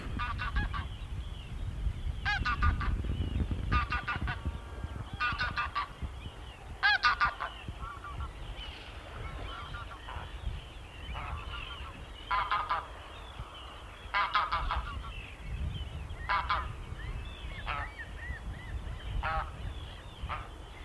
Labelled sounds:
Greylag Goose (Anser anser)
- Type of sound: call
- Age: adult
- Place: Dalvik, Dalvíkurbyggð, Iceland
- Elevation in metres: 10
- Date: 2023-07-17 08:00